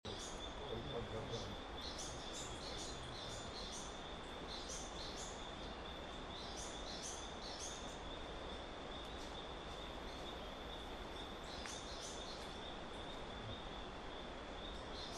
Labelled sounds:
Crested Ant Tanager (Habia cristata)
- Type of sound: alarm call
- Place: Santuario de Flora y Fauna Otún-Quimbaya, Pereira, Risaralda, Colombia
- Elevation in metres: 1700
- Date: 2016-04-09 11:00